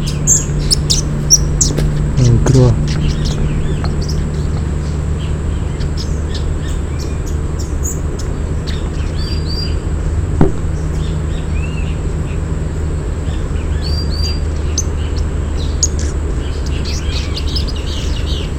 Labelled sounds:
Scaly-breasted Hummingbird (Phaeochroa cuvierii)
- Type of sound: song